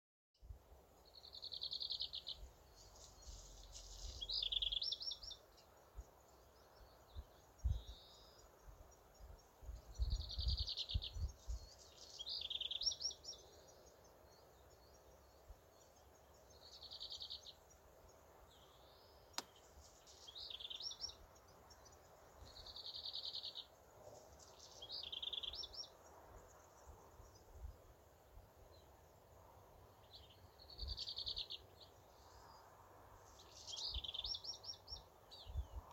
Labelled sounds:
Black Redstart (Phoenicurus ochruros)
- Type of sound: song
- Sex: male
- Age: adult
- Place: Casali del Manco, Province of Cosenza, Calabria, Italy
- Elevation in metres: 1400
- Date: 2022-04-08 11:52